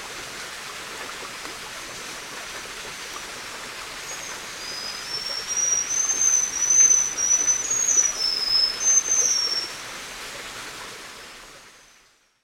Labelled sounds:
Rufous-browed Flycatcher (Anthipes solitaris)
- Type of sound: song